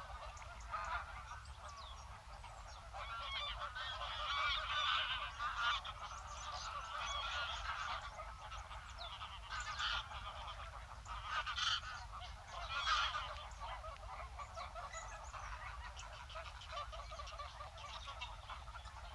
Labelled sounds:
Greylag Goose (Anser anser)